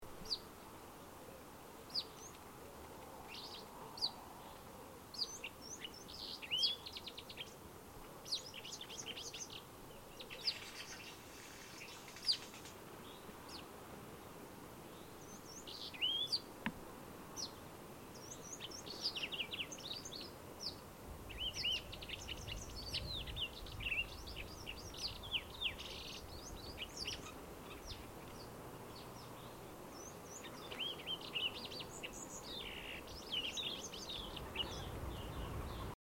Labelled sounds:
Brimstone Canary (Crithagra sulphurata)
- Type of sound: song
- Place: Somerset East, Western District, Eastern Cape, South Africa
- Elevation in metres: 550
- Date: 2014-07-14 09:00
- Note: Bird seen singing on the top of a tree in a suburban garden